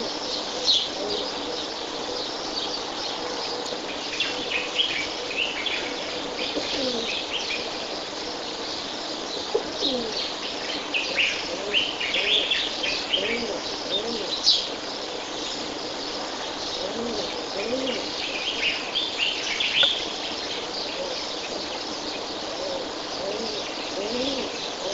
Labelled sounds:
Rock Dove (Columba livia)
- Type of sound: call